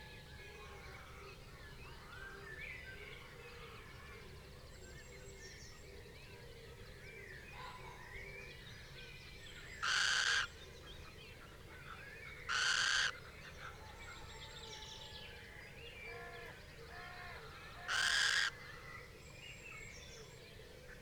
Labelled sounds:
Little Owl (Athene noctua)
- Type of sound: call